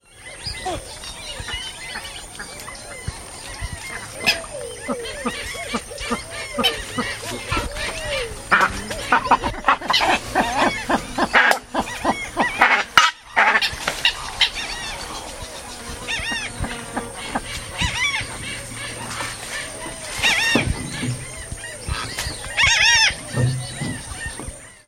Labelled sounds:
Boat-billed Heron (Cochlearius cochlearius)
- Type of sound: song
- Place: Los Llanos, Apure, Venezuela
- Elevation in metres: 90
- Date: 2013-02-22 00:00